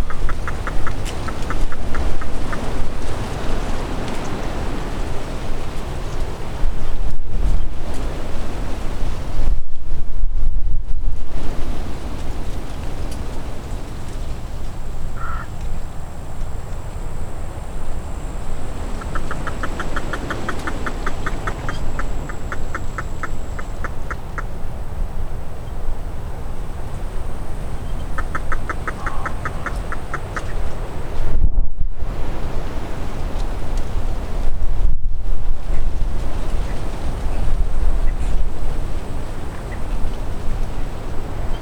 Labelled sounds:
Green Heron (Butorides virescens)
- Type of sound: call